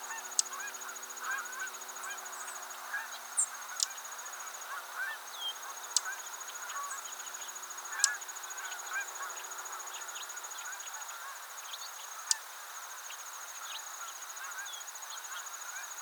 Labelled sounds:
LeConte's Sparrow (Ammospiza leconteii)
- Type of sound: call